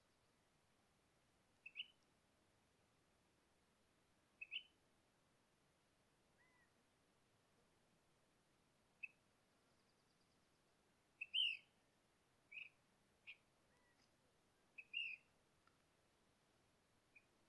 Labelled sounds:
Ash-throated Flycatcher (Myiarchus cinerascens)
- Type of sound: call